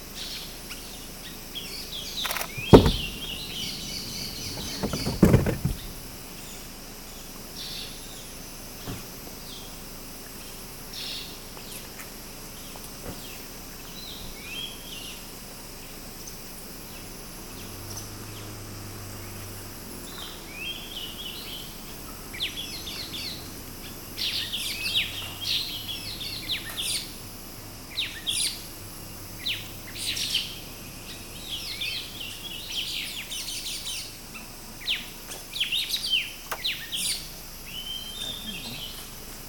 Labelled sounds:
Sultan Tit (Melanochlora sultanea)
- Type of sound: call